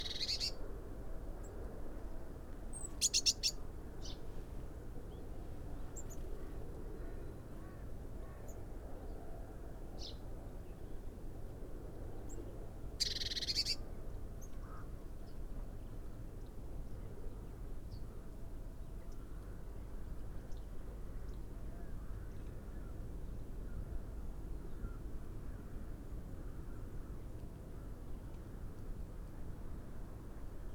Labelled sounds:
Eurasian Blue Tit (Cyanistes caeruleus)
- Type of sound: call
- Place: Ryedale District (near West Heslerton), North Yorkshire, England, United Kingdom
- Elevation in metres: 160
- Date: 2018-02-14 07:19